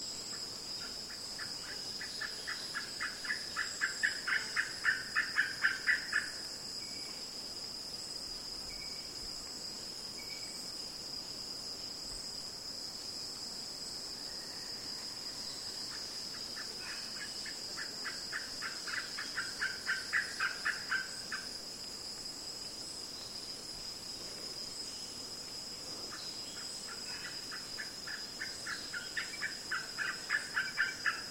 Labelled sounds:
Yellow-whiskered Greenbul (Eurillas latirostris)
- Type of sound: song
- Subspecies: congener
- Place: Parc National du Banco, Ivory Coast
- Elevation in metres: 30
- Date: 2016-12-19 11:50
- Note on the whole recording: Singing endlessly